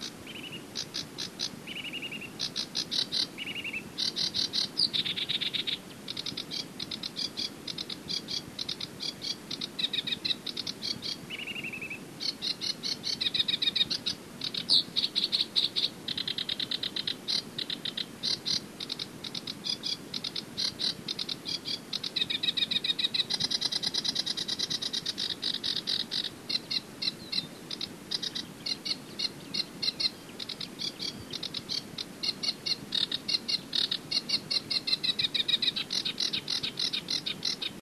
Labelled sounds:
Sedge Warbler (Acrocephalus schoenobaenus)
- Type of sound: song